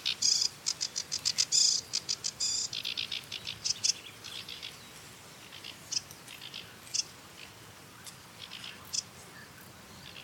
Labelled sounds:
Sedge Warbler (Acrocephalus schoenobaenus)
- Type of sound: song